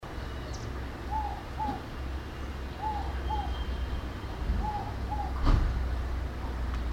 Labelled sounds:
Inca Dove (Columbina inca)
- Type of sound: song
- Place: Colonia Lomas del Toncontin, Tegucigalpa, Francisco Morazán, Honduras
- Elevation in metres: 1000
- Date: 2015-11-03 06:00